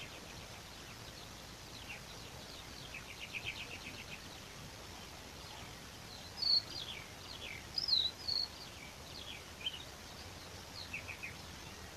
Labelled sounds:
Eurasian Skylark (Alauda arvensis)
- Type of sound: song